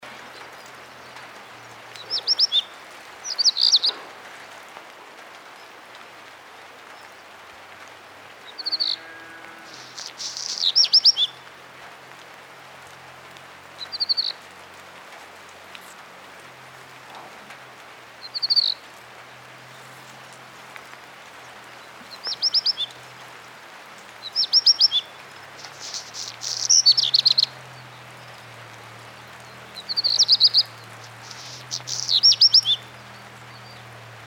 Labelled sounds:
Black Redstart (Phoenicurus ochruros)
- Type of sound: song
- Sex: male
- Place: Stepantsminda, Mtskheta-Mtianeti, Georgia
- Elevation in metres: 1700
- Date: 2014-09-24 08:00
- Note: habitat: mountain village weather: rainy